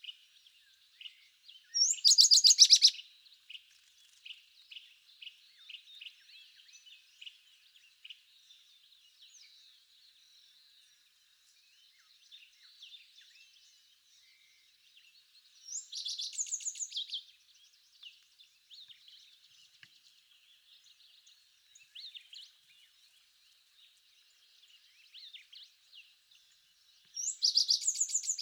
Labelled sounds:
Oaxaca Sparrow (Aimophila notosticta)
- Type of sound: song